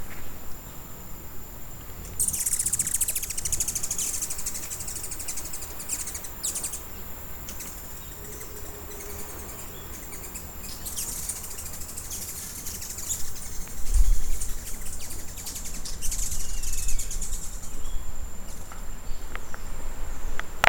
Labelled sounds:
Mangrove Hummingbird (Amazilia boucardi)
- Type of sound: song
- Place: Playa Sandalos Osa Peninsula, Costa Rica
- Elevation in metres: 1
- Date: 2020-03-07 09:00